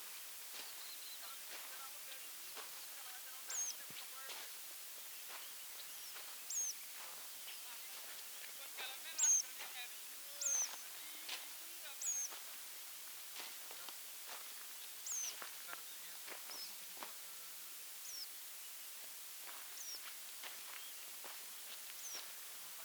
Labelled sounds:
Red-throated Pipit (Anthus cervinus)
- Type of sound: call